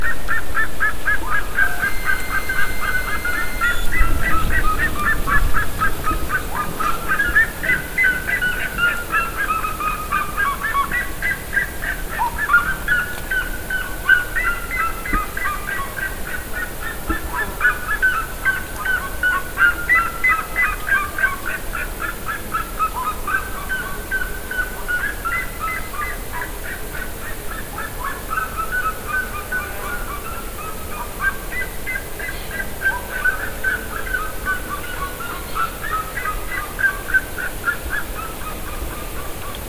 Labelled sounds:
Red-legged Seriema (Cariama cristata)
- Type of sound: duet, song
- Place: Panga Research Station, Minas Gerais, Brazil
- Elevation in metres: 700
- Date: 2011-05-16 08:00